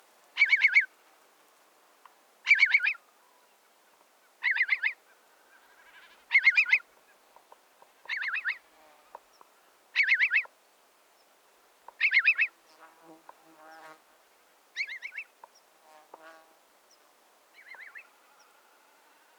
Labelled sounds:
Eurasian Curlew (Numenius arquata)
- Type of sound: alarm call, flight call
- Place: Lawki Swamp, Biebrzanski NP, Gmina Trzcianne (near Stójka), moniecki, podlaskie, Poland
- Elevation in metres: 100
- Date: 2020-06-15 11:30